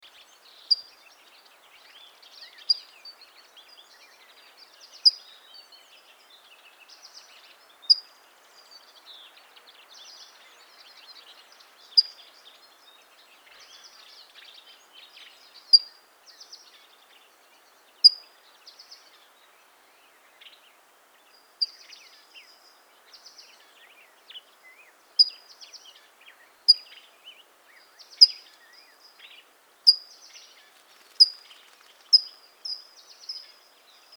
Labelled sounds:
California Towhee (Melozone crissalis)
- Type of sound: call
- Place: Mt Pinos, Ventura County, California, United States
- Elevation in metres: 2700
- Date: 2015-05-05 11:31